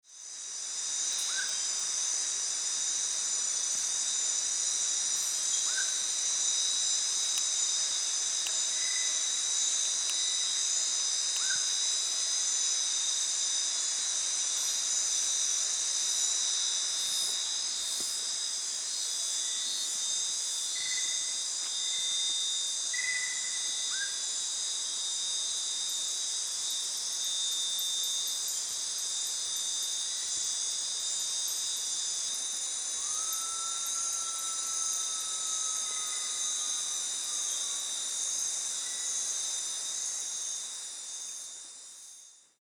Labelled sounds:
White-winged Potoo (Nyctibius leucopterus)
- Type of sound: call, song
- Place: Régina, Montagne tortue, French Guiana
- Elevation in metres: 60
- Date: 2010-09-14